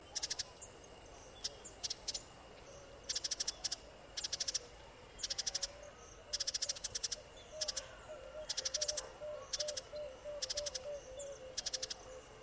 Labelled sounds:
Olive-bellied Sunbird (Cinnyris chloropygius)
- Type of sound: call
- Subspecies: kempi
- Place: Cosrou, Dabou, Lagunes, Ivory Coast
- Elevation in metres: 80
- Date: 2015-12-11 16:00